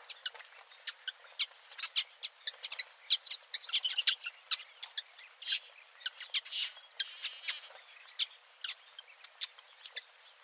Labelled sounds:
Black-headed Weaver (Ploceus melanocephalus)